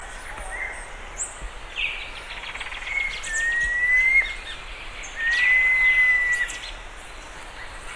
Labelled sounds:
Barred Puffbird (Nystalus radiatus)
- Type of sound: song
- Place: Darien Cana, Panama
- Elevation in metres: 600
- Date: 1995-04-15 06:30
- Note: ID certainty 100%. (Archiv. tape 28 side B track 47 seq. B)